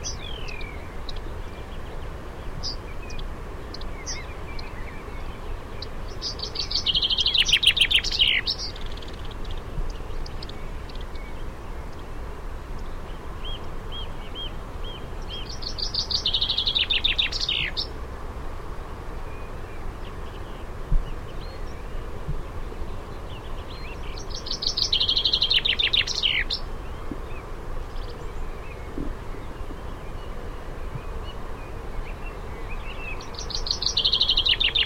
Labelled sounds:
Common Chaffinch (Fringilla coelebs)
- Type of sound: song